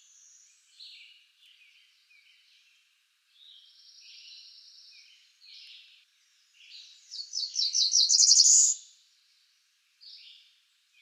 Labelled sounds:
Cerulean Warbler (Setophaga cerulea)
- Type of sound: song